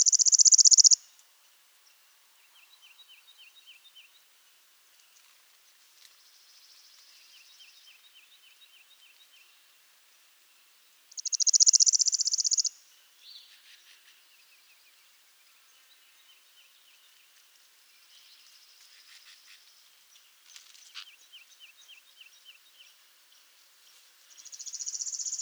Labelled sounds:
Palm Warbler (Setophaga palmarum)
- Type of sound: song